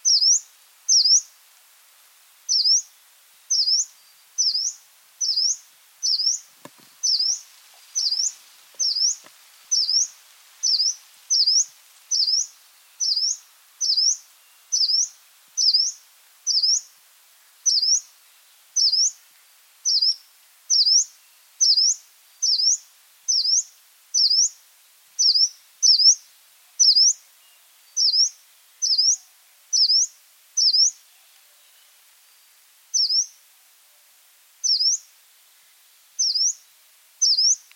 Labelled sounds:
Yellow-browed Warbler (Phylloscopus inornatus)
- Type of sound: call